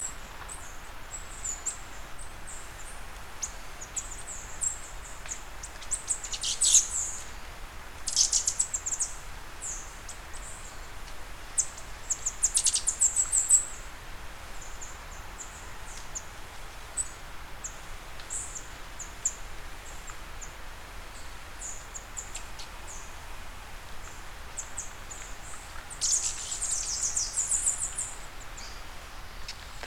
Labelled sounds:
Gilt-edged Tanager (Tangara cyanoventris)
- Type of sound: call
- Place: Itatiaia National Park, Rio de Janeiro, Brazil
- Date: 2004-07-30 09:00
- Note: ID certainty 100%. (Archiv. tape 328 side A track 1 seq. A)